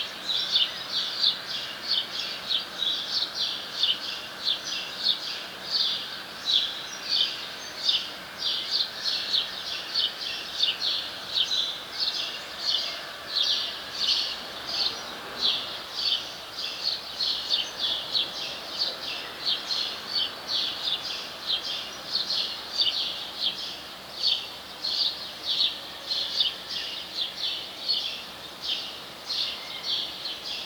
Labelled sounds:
House Sparrow (Passer domesticus)
- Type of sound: call